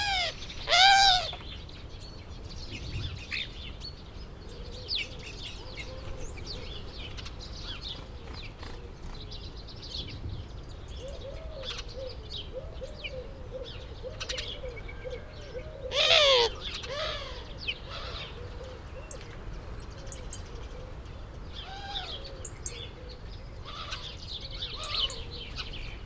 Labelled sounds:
Eurasian Collared Dove (Streptopelia decaocto)
- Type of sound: call, flight call
- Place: Ryedale District (near Helperthorpe), North Yorkshire, England, United Kingdom
- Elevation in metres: 80
- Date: 2019-03-09 07:46
- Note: Collared dove call ... not filtered ... pre-amplified mics in SASS ... background noise ... edited from longer recording